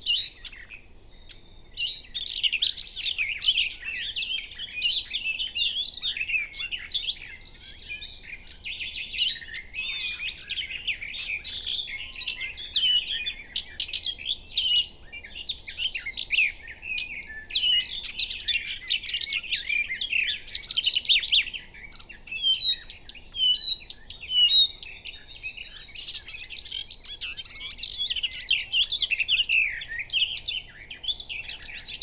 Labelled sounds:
Blyth's Reed Warbler (Acrocephalus dumetorum)
- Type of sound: song